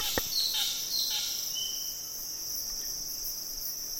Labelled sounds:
Spangled Drongo (Dicrurus bracteatus)
- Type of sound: call
- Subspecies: morotensis
- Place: East Morotai, Morotai Island, North Maluku, Indonesia
- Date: 2014-06-30 09:50
- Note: song (?), in logged-forest & second growth